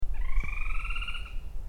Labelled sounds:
Pale-bellied Tapaculo (Scytalopus griseicollis)
- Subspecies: griseicollis
- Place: Rogitama (Reserva Principe de Arcabuco), Colombia
- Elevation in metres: 2600
- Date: 2008-02-21 13:15
- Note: Hehe, well, bird not vocal at all, sometimes a bit after playback -this is the only sound I got of it!